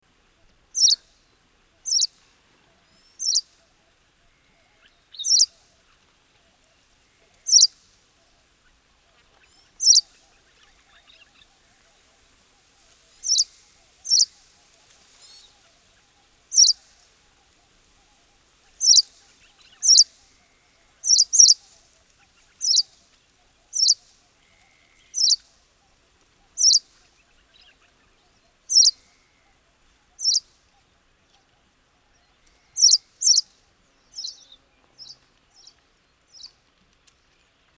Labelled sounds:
Yellow-fronted Canary (Crithagra mozambica)
- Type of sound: call
- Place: Airport Road, Gambela, Ethiopia
- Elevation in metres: 500
- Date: 2014-12-16 10:00